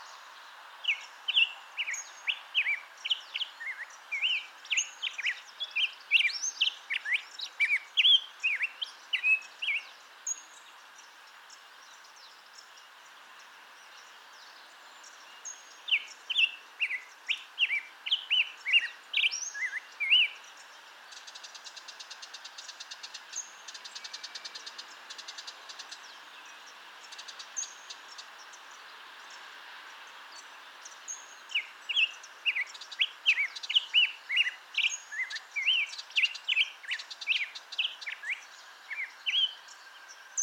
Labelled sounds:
Black-headed Grosbeak (Pheucticus melanocephalus)
- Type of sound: song
- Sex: male
- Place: MX Distrito federal la Loma baja, Mexico
- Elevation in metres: 2400
- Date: 2021-03-22 07:30